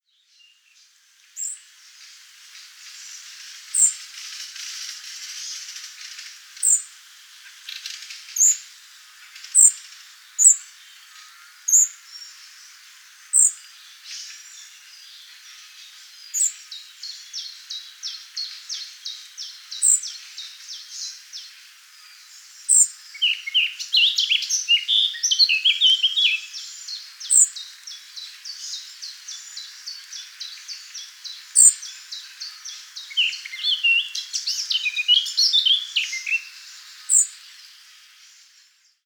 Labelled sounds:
Spotted Flycatcher (Muscicapa striata)
- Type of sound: song
- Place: Staupshaugen, Levanger, Nord-Trøndelag, Norway
- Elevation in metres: 20
- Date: 2015-06-14 08:00